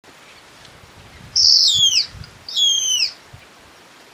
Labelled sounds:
Plain-crested Elaenia (Elaenia cristata)
- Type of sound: song
- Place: Santa Rita do Novo Destino, Goiás, Chácara Jayrson, Brazil
- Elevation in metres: 500
- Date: 2018-06-30 8:15